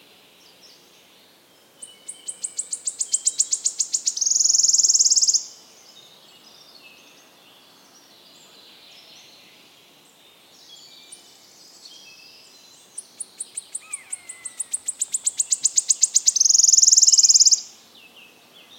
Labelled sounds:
Wood Warbler (Phylloscopus sibilatrix)
- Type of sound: song
- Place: Kalmthout, Antwerpen, Vlaanderen, Belgium
- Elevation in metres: 20
- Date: 2021-05-11 00:00